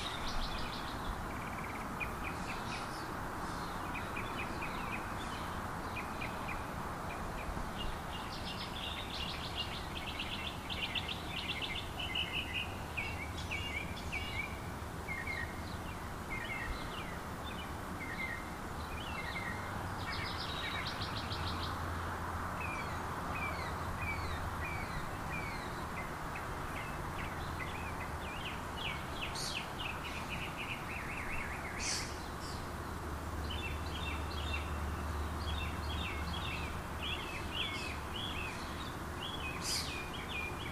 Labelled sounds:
Northern Mockingbird (Mimus polyglottos)
- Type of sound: song